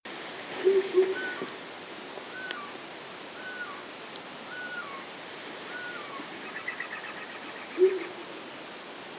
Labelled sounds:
Great Spotted Cuckoo (Clamator glandarius)
- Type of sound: nocturnal flight call
- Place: Tierra de Barros (near Hornachos), Badajoz, Extremadura, Spain
- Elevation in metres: 550
- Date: 2020-04-23 02:30